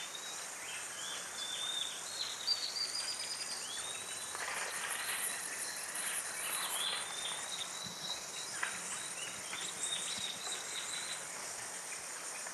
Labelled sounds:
Dot-winged Antwren (Microrhopias quixensis)
- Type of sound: song